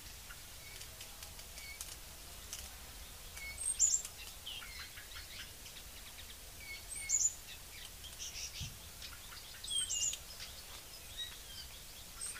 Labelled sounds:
Common Linnet (Linaria cannabina)